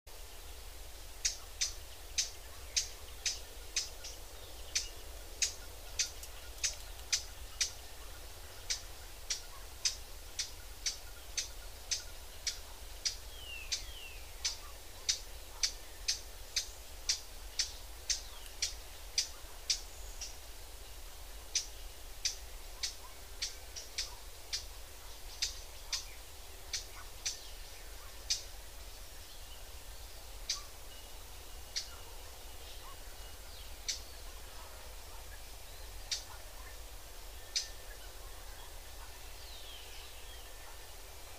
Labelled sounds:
Eurasian Blackcap (Sylvia atricapilla)
- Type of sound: call
- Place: arroyo algarbe, hinojos, huelva, andalucía, Spain
- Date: 2016-09-20